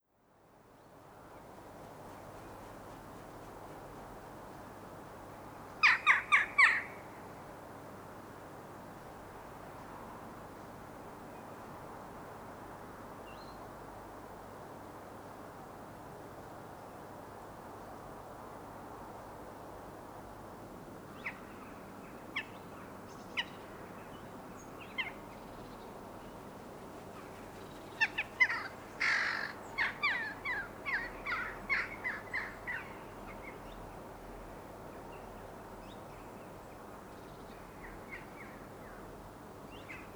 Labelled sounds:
Western Jackdaw (Coloeus monedula)
- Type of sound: call
- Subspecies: soemmerringii
- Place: Tartu, Tartu City, Tartu maakond, Estonia
- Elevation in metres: 70
- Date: 2020-08-12 06:30
- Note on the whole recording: HPF, noise reduction